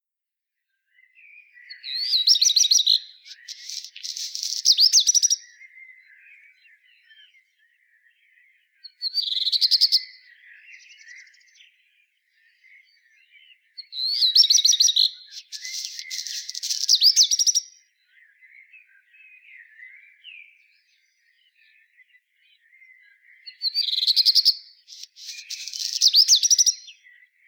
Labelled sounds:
Black Redstart (Phoenicurus ochruros)
- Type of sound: song
- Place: Neuve-Église, Bas-Rhin, Alsace, France
- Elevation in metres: 300
- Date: 2016-05-05 05:23